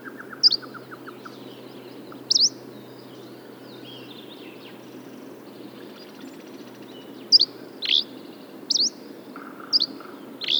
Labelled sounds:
American Dusky Flycatcher (Empidonax oberholseri)
- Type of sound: song